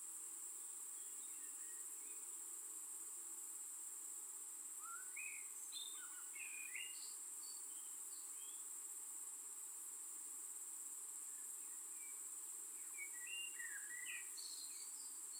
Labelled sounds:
Common Blackbird (Turdus merula)
- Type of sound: song